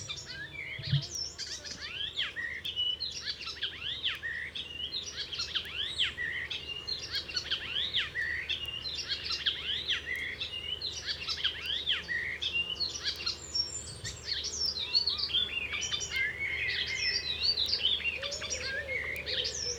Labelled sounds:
Icterine Warbler (Hippolais icterina)
- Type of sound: song